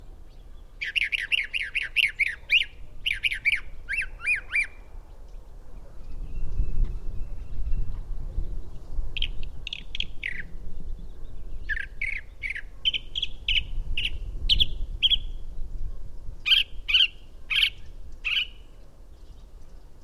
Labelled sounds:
Northern Mockingbird (Mimus polyglottos)
- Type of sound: song
- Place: San Miguel de Allende, Jardin Botanico, Mexico
- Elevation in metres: 1900
- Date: 2015-11-08 10:00
- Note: wildtronics. mimicry of Flicker or Acorn woodpecker